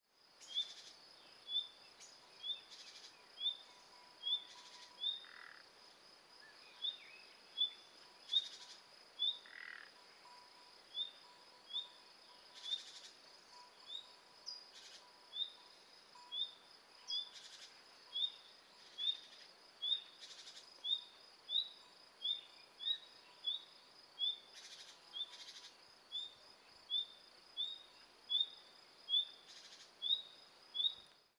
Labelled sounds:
Common Nightingale (Luscinia megarhynchos)
- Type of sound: alarm call
- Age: adult
- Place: Arrondissement de Gap (near Chorges), Hautes-Alpes, Provence-Alpes-Côte d'Azur, France
- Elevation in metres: 1000
- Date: 2023-06-05 12:30